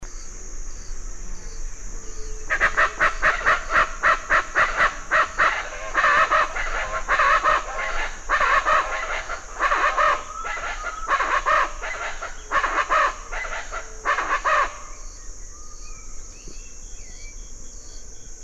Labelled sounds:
Chaco Chachalaca (Ortalis canicollis)
- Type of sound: call, song
- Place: Miranda, MS. Refúgio da Ilha, Brazil
- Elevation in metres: 110
- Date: 2013-10-10 17:51